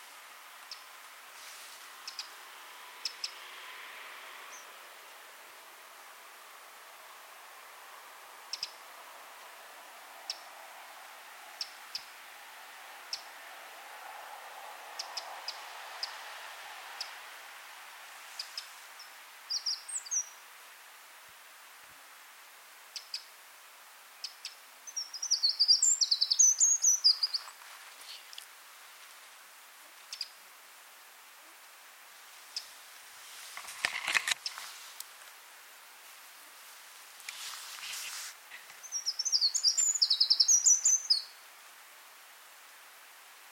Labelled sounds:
Eurasian Wren (Troglodytes troglodytes)
- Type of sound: call, song
- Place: Kinlochewe, Highland, Scotland, United Kingdom
- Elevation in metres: 40
- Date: 2018-08-02 05:45
- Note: • pine woodland • sitting near ground • within 25m of recordist • sex unknown • overcast • extract from an 8min recording (soundscape)